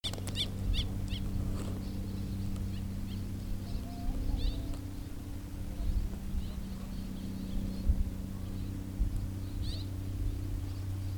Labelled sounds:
White-breasted Woodswallow (Artamus leucorynchus)
- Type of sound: flight call
- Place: Lockhart River Airport (near Lockhart), Cook Shire, Queensland, Australia
- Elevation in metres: 30
- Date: 2021-11-26 17:30
- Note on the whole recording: Flying around the airport area and Iron Range cabins late afternoon, quite vocal